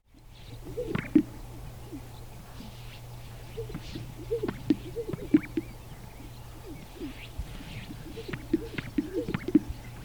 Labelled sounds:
Sage Grouse (Centrocercus urophasianus)
- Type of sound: song
- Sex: male
- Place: Grouse lek, Jackson County, Colorado, United States
- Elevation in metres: 2600
- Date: 2016-04-21 05:41
- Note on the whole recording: This was a lek of 106 birds including 57 females. They were in an area of about 100 yards square. We were parked on the road but near the center of the activity. This recording is 21 minutes before sunrise and includes approximately 5 males. They were performing their breeding lek dance and challenging other males